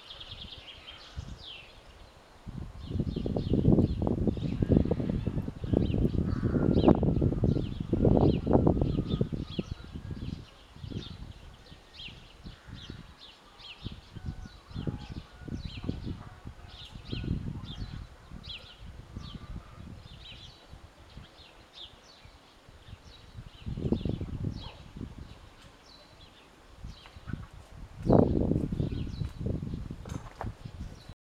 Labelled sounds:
Common Chaffinch (Fringilla coelebs)